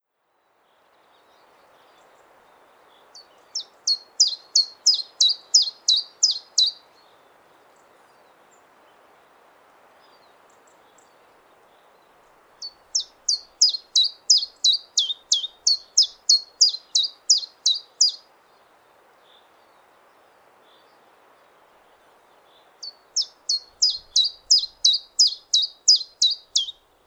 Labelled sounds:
Common Chiffchaff (Phylloscopus collybita)
- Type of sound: song
- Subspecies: abietinus
- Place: Kõrgessaare Parish, Hiiumaa, Estonia
- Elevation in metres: 20
- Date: 2020-05-10 09:00